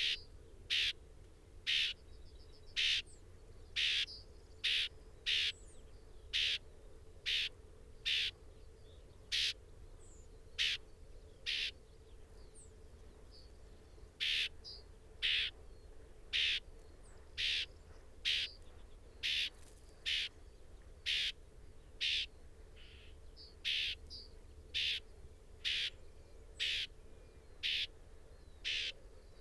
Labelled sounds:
Common Whitethroat (Curruca communis)
- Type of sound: call